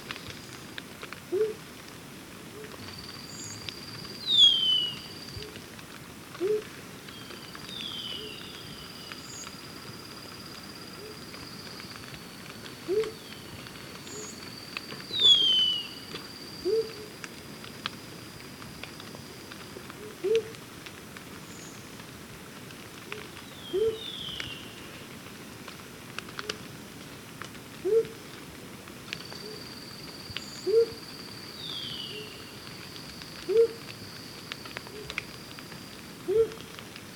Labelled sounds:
Whooping Motmot (Momotus subrufescens)
- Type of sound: duet